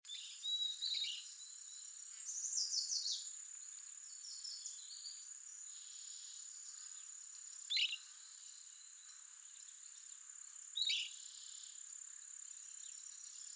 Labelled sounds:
Northern Beardless Tyrannulet (Camptostoma imberbe)
- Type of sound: call, song, interaction calls
- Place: San Bernardino National Wildlife Refuge, Cochise County, Arizona, United States
- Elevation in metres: 1100
- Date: 2020-05-09 09:37